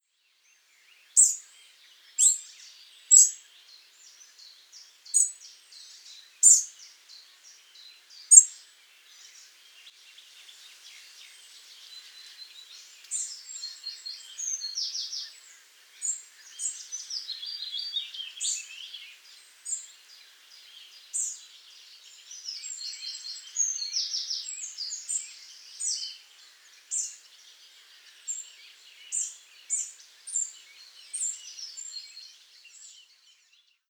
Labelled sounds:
Spotted Flycatcher (Muscicapa striata)
- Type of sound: song
- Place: Schiermonnikoog, Schiermonnikoog, Friesland, Netherlands
- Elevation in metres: 0
- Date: 2016-05-21 10:00